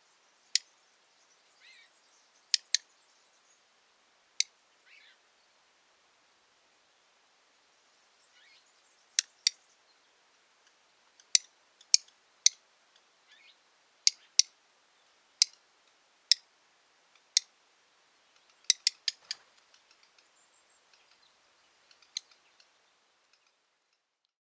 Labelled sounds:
Black Redstart (Phoenicurus ochruros)
- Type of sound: call